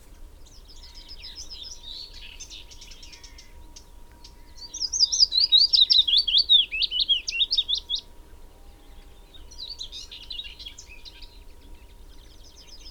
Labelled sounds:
Willow Warbler (Phylloscopus trochilus)
- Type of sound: song